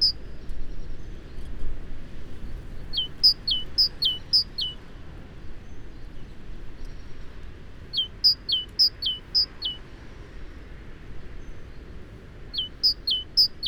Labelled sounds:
Great Tit (Parus major)
- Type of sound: song